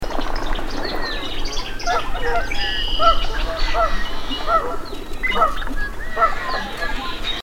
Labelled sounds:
Redhead (Aythya americana)
- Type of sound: call
- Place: 3 km south of Fishing Lake, SK, Canada
- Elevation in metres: 3
- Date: 2013-05-21 07:18